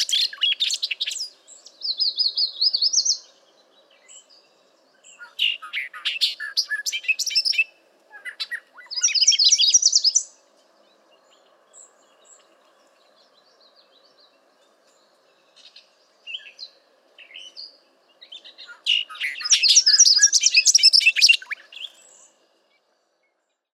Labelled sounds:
Bobolink (Dolichonyx oryzivorus)
- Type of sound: song